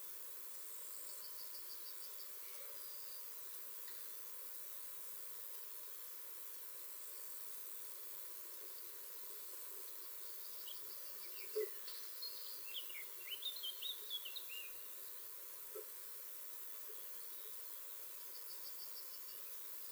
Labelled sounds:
Eurasian Blackcap (Sylvia atricapilla)
- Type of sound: song